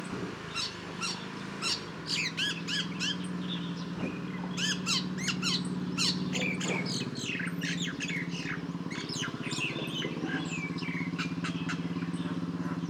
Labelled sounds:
Common Myna (Acridotheres tristis)
- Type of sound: song
- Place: Dongyin Playground, Taiwan
- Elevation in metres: 50
- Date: 2021-04-16 06:30